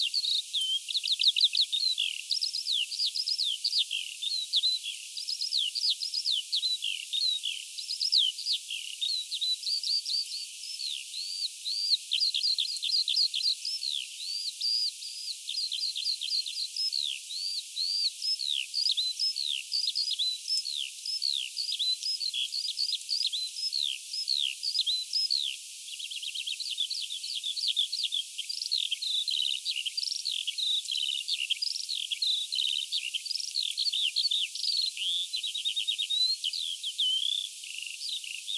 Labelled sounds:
Eurasian Skylark (Alauda arvensis)
- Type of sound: flight call, song
- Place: Highland, Scotland, United Kingdom
- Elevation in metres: 160
- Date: 2016-05-08 06:30